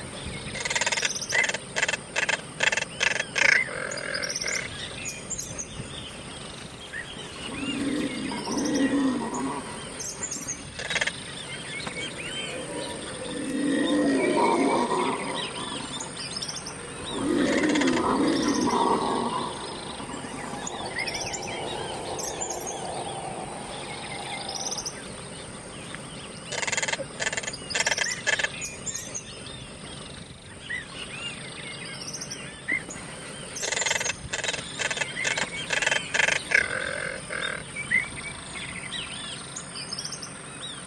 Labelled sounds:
Crested Caracara (Caracara plancus)
- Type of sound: call